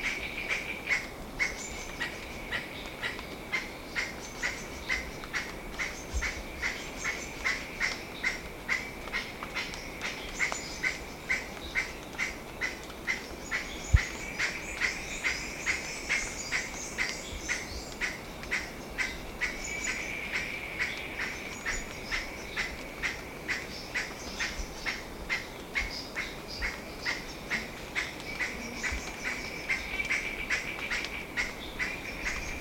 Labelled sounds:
White-throated Toucanet (Aulacorhynchus albivitta)
- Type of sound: song